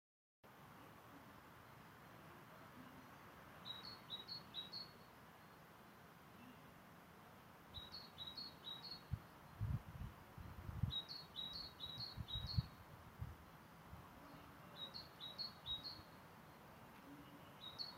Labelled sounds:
Great Tit (Parus major)
- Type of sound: song
- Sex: male
- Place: Castel Focognano (Rassina), Provincia di Arezzo, Toscana, Italy
- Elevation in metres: 300
- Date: 2020-12-25 15:00